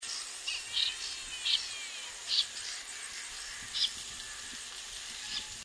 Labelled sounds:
Common Snipe (Gallinago gallinago)
- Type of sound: flight call
- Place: Tiswadi (near Santa Cruz), North Goa, Goa, India
- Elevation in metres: 0
- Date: 2017-01-05 10:10